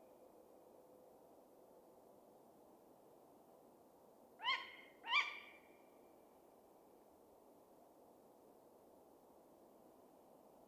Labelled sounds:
Tawny Owl (Strix aluco)
- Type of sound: call